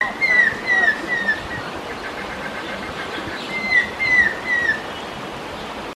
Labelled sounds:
Stork-billed Kingfisher (Pelargopsis capensis)
- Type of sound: call, song
- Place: Melapura, Mandya, Karnataka, India
- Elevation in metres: 700
- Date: 2017-01-26 10:00
- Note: Bird was perched for long period of time singing and calling to other individual/possible mate, which leads to suspicion of breeding. In general very tame and out in the open